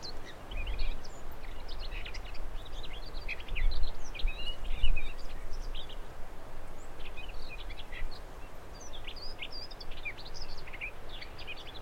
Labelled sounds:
Lesser Whitethroat (Curruca curruca)